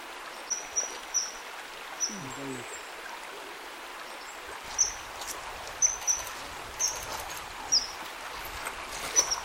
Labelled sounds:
Common Kingfisher (Alcedo atthis)
- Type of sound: call
- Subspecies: floresiana
- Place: Wetar Island, Indonesia
- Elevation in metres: 190
- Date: 2014-10-11 15:30